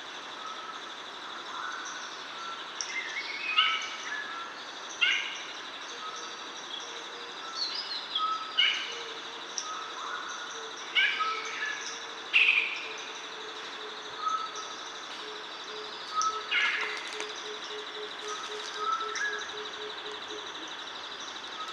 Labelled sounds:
Yellow-streaked Greenbul (Phyllastrephus flavostriatus)
- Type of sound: call